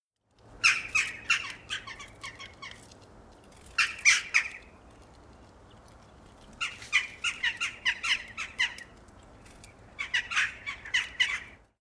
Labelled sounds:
Western Jackdaw (Coloeus monedula)
- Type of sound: call
- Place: Umeå stad, Västerbottens län, Sweden
- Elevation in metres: 10
- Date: 2021-02-04 12:00